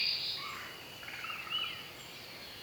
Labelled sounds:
American Crow (Corvus brachyrhynchos)
- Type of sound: call
- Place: Tennessee (near Andersonville), Anderson County, Tennessee, United States
- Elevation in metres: 280
- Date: 2017-05-20 07:30